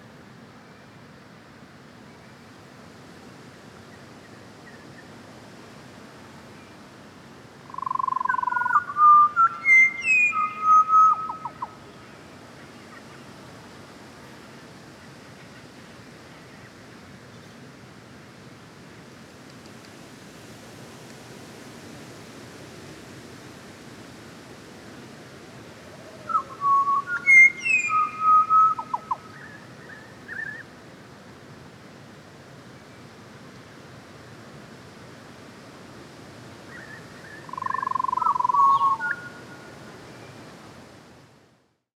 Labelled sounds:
Pied Butcherbird (Cracticus nigrogularis)